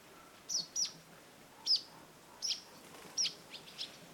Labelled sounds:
Barn Swallow (Hirundo rustica)
- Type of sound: alarm call, call
- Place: Gmina Krzemieniewo (near Bojanice), leszczyński, Wielkopolskie, Poland
- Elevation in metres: 100
- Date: 2022-08-16 11:27
- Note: Small old orchard in the small village adjacent to cowshed. Alarm call probably toward flying Corvus corax. Left recorder Zoom H5+Sennheisser MKE 600. No edit